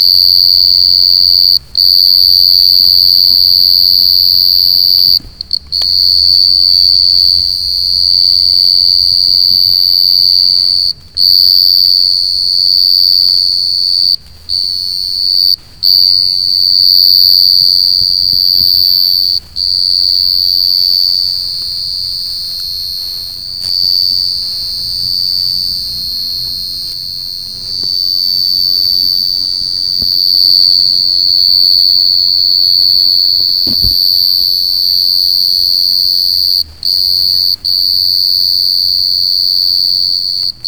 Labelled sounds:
Gymnogryllus angustus
- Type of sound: calling song
- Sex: male
- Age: adult
- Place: Java, West Java, Bogor, Kebun Raya, Indonesia
- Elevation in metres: 250
- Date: 1995-02-17 19:00
- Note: Filename: 2454_3gy.wav; light: dark; tape no.: D29; filter: cut below 500 Hz; Regen; 3 mm aus der Naehe